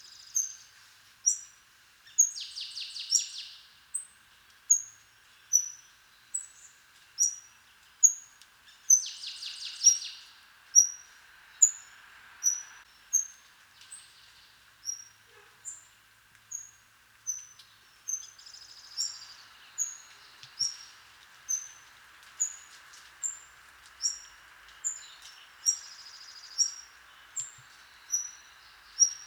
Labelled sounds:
Blue-throated Mountaingem (Lampornis clemenciae)
- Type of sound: song
- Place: Lomas de Bezares Miguel Hidalgo Mexico city, Mexico
- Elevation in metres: 2500
- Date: 2022-08-21 07:21